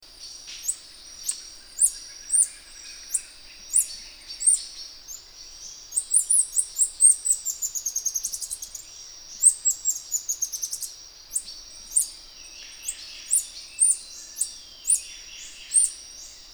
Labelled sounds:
Grey-chinned Hermit (Phaethornis griseogularis)
- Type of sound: lekking
- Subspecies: griseogularis
- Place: Huasquila Amazon Lodge, Napo, Ecuador
- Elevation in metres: 800
- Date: 2012-03-26 07:50
- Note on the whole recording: natural vocalization vocalization from a lekking individual. The bird was singing from a hidden perch about 1m off the ground in a dense tangle. It was later observed fighting with two other hermits in the same area